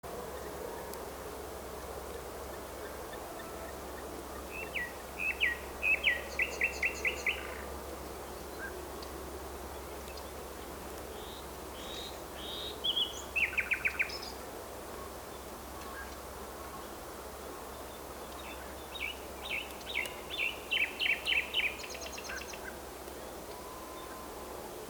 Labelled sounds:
Common Nightingale (Luscinia megarhynchos)
- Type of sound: song
- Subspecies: golzii
- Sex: male
- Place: Temirlan, Ordabasy District, South Kazakhstan, Kazakhstan
- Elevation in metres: 280
- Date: 2014-05-14 18:30